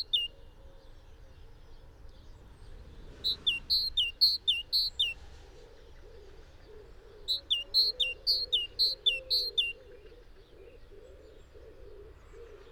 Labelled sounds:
Great Tit (Parus major)
- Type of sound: call